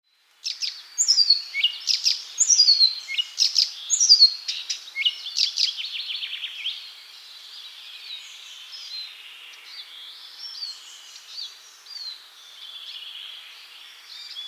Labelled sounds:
Blyth's Reed Warbler (Acrocephalus dumetorum)
- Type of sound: song
- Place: Jyväskylä sub-region (near Jyväskylä), Jyväskylä, Central Finland, Finland
- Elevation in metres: 100
- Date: 2018-06-11 07:00